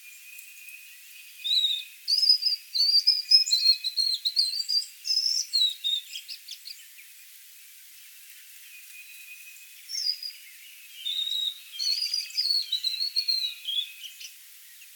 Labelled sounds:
White-throated Sparrow (Zonotrichia albicollis)